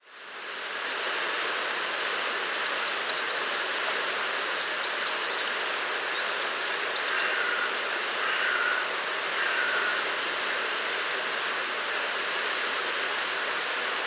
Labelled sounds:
Short-toed Treecreeper (Certhia brachydactyla)
- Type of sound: song
- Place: Fulenbach, Olten, Solothurn, Switzerland
- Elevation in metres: 420
- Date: 2018-01-27 11:04